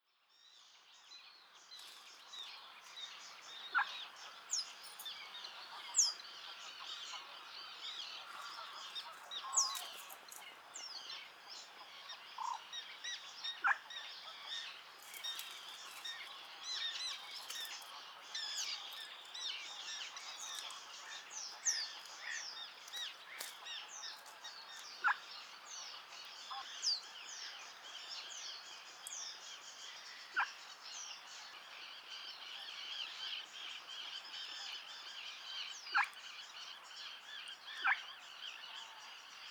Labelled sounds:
Spotted Crake (Porzana porzana)
- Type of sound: aberrant, song, subsong
- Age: adult
- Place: Waterrijk-Oost, Netherlands
- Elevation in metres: 10
- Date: 2021-04-29 21:32
- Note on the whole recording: different kind of call of a Spotted Crake. Maybe not aberrant but I'd like to get this recording more exposed